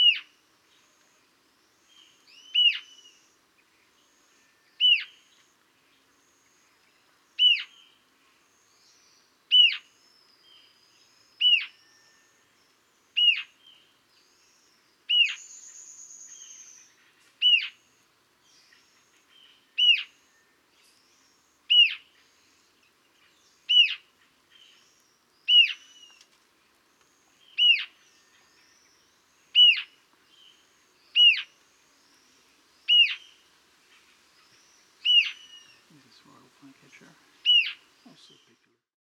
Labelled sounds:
White-browed Antbird (Myrmoborus leucophrys)
- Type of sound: call